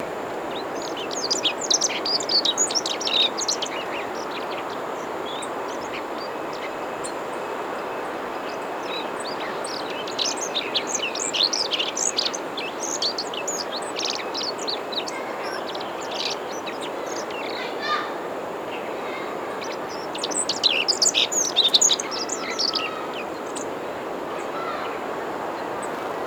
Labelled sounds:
Black-faced Bunting (Emberiza spodocephala)
- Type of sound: call, song
- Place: Jinshan Youth Center, Jinshan District, New Taipei City, Taiwan
- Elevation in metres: 30
- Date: 2021-04-04 13:31